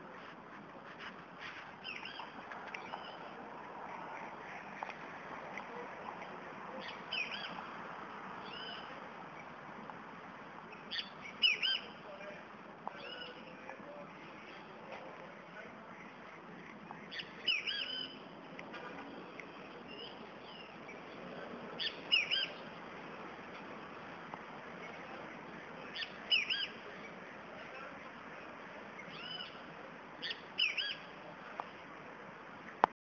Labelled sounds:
Great Kiskadee (Pitangus sulphuratus)
- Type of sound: call